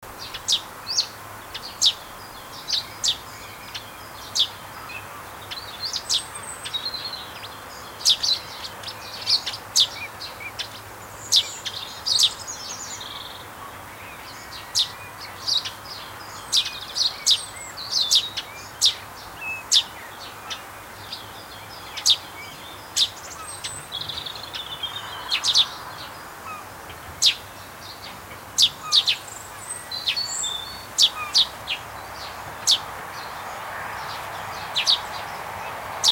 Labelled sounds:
Eurasian Tree Sparrow (Passer montanus)
- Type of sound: call
- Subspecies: montanus
- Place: Beddington Farm, London, United Kingdom
- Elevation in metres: 25
- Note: Calls of perched birds